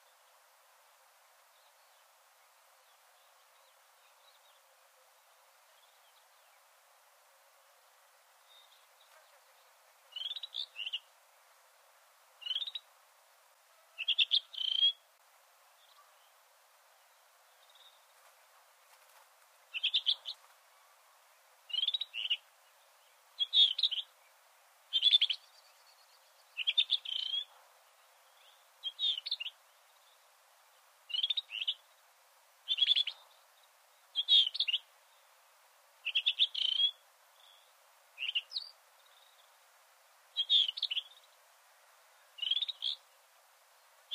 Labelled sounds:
Rufous-tailed Scrub Robin (Cercotrichas galactotes)